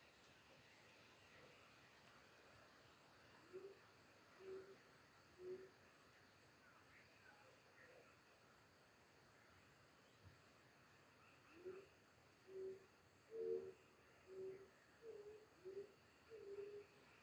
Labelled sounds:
Black-billed Coucal (Centropus bernsteini)